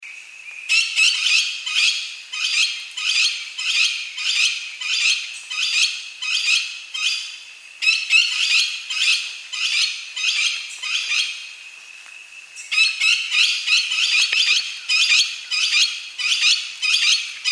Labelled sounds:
Dusky Parrot (Pionus fuscus)
- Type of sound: song
- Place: Brownsweg, Brokopondo, Suriname
- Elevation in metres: 480
- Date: 2017-11-13 06:13
- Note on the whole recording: morning concert of pair